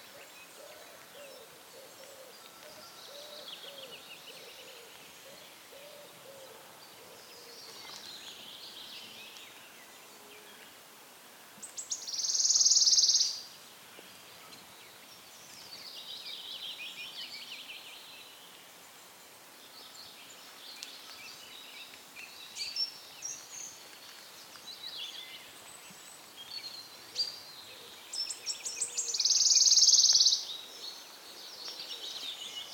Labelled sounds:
Wood Warbler (Phylloscopus sibilatrix)
- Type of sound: song